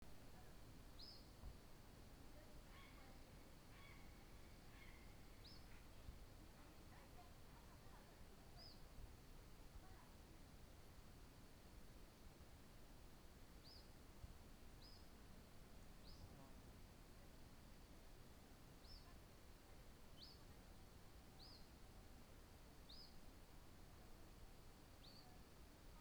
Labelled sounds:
Common Chiffchaff (Phylloscopus collybita)
- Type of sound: call
- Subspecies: collybita
- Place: Morlaas, Pyrénées-Atlantiques, Aquitaine-Limousin-Poitou-Charentes, France
- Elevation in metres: 340
- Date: 2015-08-06 14:00
- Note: Sweeoo call